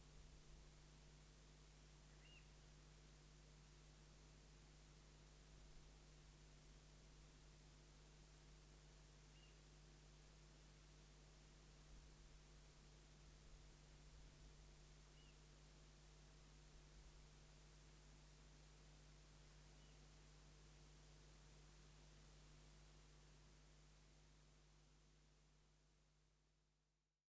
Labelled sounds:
Eurasian Oystercatcher (Haematopus ostralegus)
- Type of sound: nocturnal flight call